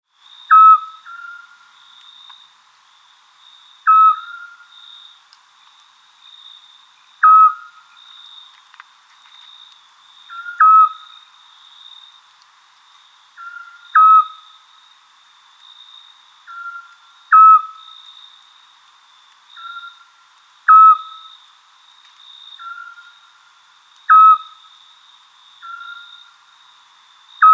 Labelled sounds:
Eurasian Scops Owl (Otus scops)
- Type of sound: song
- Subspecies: scops
- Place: Otok Ciovo, Općina Trogir, Split-Dalmatia County, Croatia
- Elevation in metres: 200
- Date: 2022-08-25 20:40